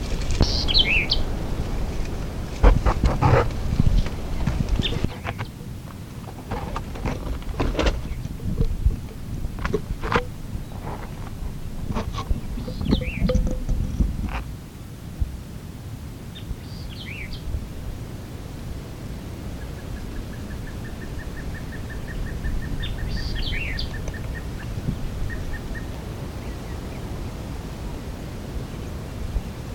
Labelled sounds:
White-eyed Vireo (Vireo griseus)
- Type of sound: song